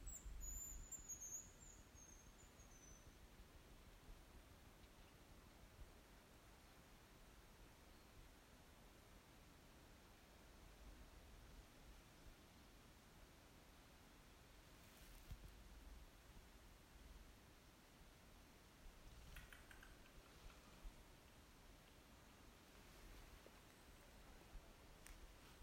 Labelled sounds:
Hazel Grouse (Tetrastes bonasia)
- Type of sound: song